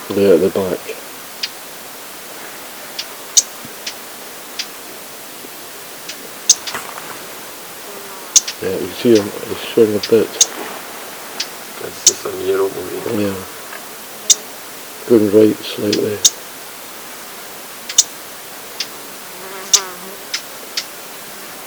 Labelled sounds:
Mourning Warbler (Geothlypis philadelphia)
- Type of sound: alarm call, call
- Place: Vale do Farol, Vila do Corvo, Açores, Portugal
- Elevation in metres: 380
- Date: 2023-09-28 11:02
- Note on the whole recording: Recording of vagrant Mourning Warbler feeding in a Juniper with a Blackcap, and a Grey Wagtail calling